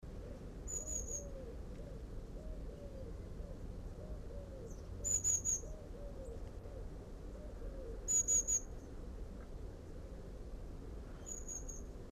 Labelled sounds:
Long-tailed Tit (Aegithalos caudatus)
- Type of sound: call
- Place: Genoa (near Genova), Città Metropolitana di Genova, Liguria, Italy
- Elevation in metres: 130
- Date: 2020-04-03 08:00